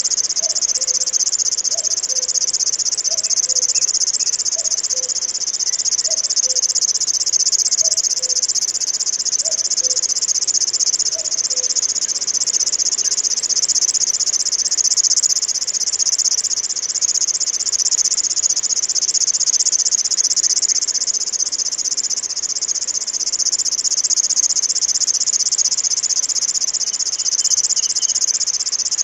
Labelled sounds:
River Warbler (Locustella fluviatilis)
- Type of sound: song